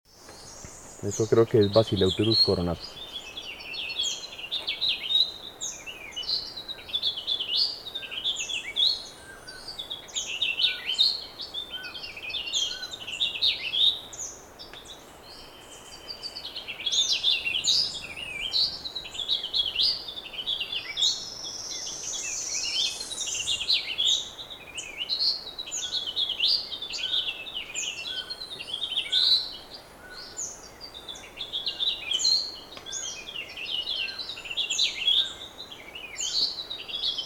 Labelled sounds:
Russet-crowned Warbler (Myiothlypis coronata)